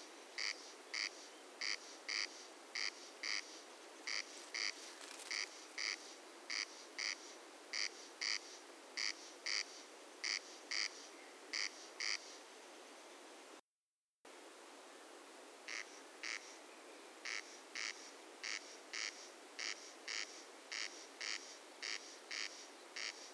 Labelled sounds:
Corn Crake (Crex crex)
- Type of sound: song